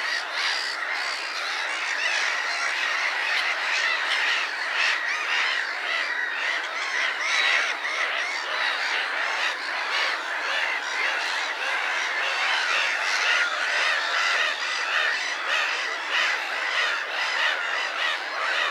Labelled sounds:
Black-headed Gull (Chroicocephalus ridibundus)